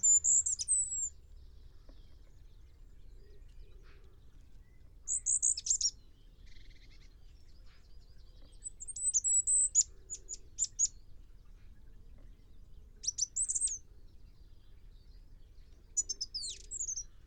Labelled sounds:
Goldcrest (Regulus regulus)